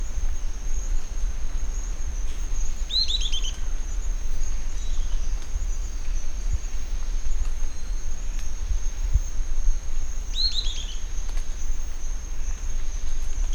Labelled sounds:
Scaled Antbird (Drymophila squamata)
- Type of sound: call
- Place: Macarani, Bahia, Brazil
- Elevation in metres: 320
- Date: 2016-09-26 17:30